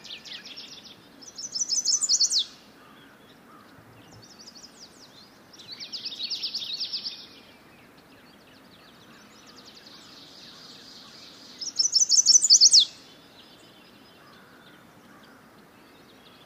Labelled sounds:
Chestnut-sided Warbler (Setophaga pensylvanica)
- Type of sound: song